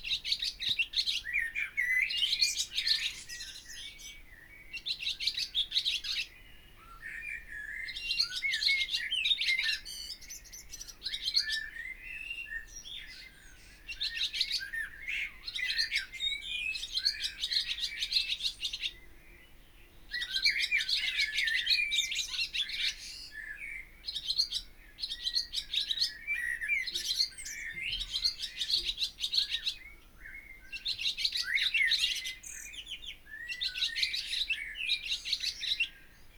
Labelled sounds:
Barn Swallow (Hirundo rustica)
- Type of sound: song